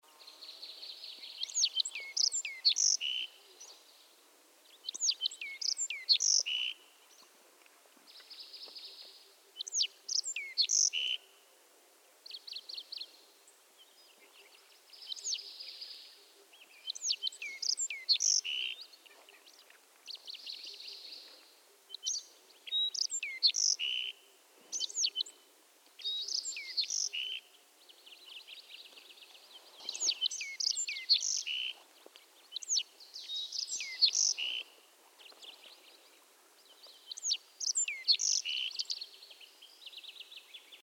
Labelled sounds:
Black-faced Bunting (Emberiza spodocephala)
- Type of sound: song
- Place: Dzhidinsky District, Buryatiya Republits, Russian Federation
- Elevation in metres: 1400
- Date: 2019-05-31 18:30